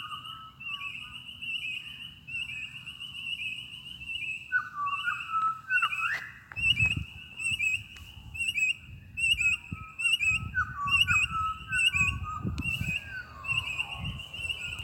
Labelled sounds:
Pied Butcherbird (Cracticus nigrogularis)
- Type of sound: call